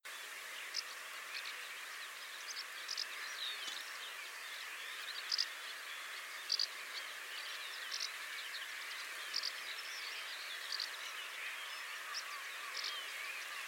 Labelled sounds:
Common House Martin (Delichon urbicum)
- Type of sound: call
- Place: Breskens, Telpost, Netherlands
- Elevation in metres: 10
- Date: 2021-05-09 6:36